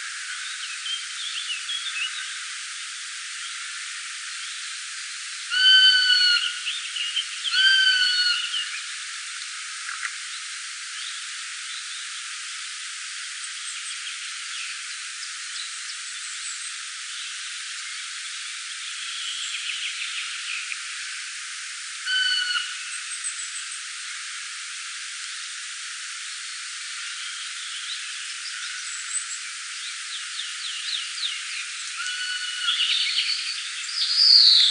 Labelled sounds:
Eurasian Sparrowhawk (Accipiter nisus)
- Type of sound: song